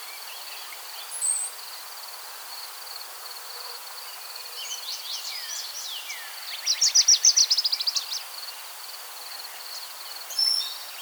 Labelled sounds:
Wilson's Warbler (Cardellina pusilla)